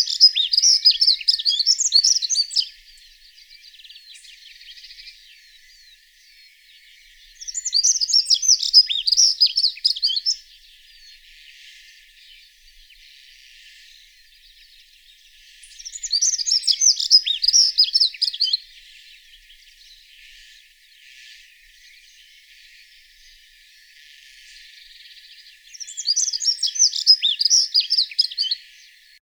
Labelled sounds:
Dunnock (Prunella modularis)
- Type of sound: song